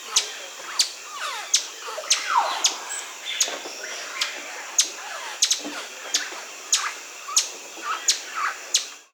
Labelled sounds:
Fiery Topaz (Topaza pyra)
- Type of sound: call
- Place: Reserva Natural Palmarí, Rio Javarí, AM, Brazil
- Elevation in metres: 80
- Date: 2020-09-23 09:30